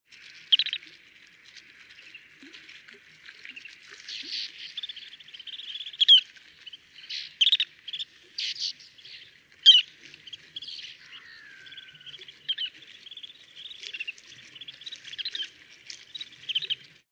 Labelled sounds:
Ruddy Turnstone (Arenaria interpres)
- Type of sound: flight call
- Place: Lauwersoog, Groningen, Netherlands
- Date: 2008-02-09 08:50